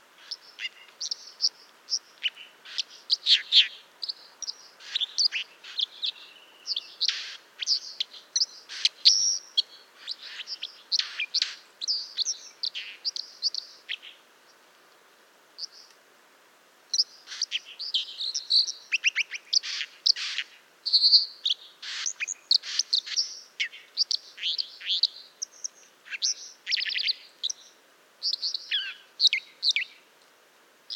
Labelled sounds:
White-throated Dipper (Cinclus cinclus)
- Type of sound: song